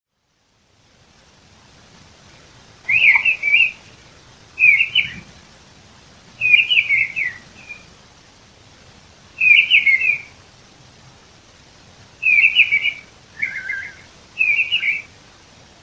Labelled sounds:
Mistle Thrush (Turdus viscivorus)
- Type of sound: song
- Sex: male
- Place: Belotrup, Strelcha, Pazardzhik Province, Bulgaria
- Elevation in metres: 650
- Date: 2016-01-30 16:41